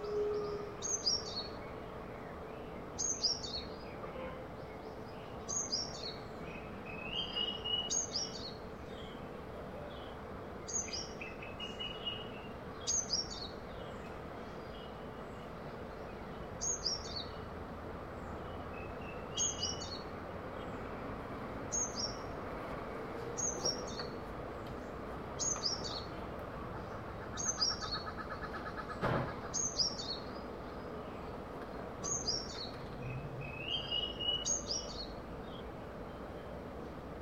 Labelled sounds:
Loten's Sunbird (Cinnyris lotenius)
- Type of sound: call